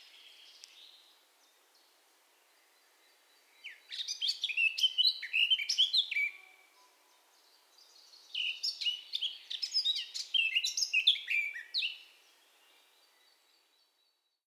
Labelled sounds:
Eurasian Blackcap (Sylvia atricapilla)
- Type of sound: song